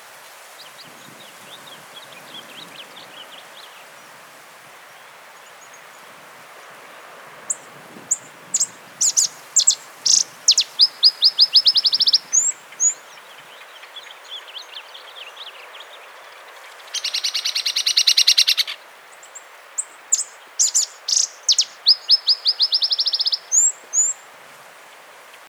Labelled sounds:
Botteri's Sparrow (Peucaea botterii)
- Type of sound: song